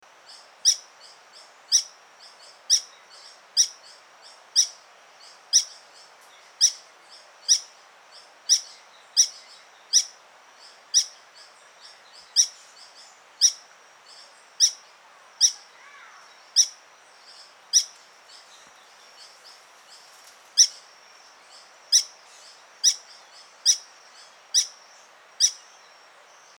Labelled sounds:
Green Hermit (Phaethornis guy)
- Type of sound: call, song
- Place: Villa Cielo, Pance, Colombia
- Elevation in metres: 1600
- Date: 2018-11-03 08:30